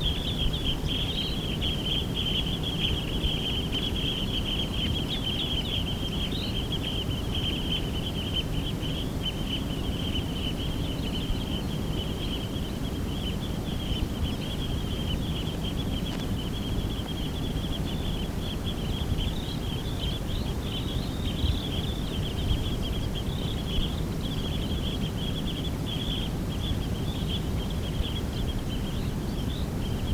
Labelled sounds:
Parrot Crossbill (Loxia pytyopsittacus)
- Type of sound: song